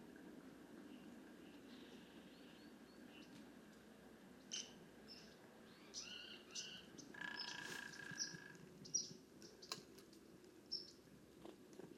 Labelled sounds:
Ladder-backed Woodpecker (Dryobates scalaris)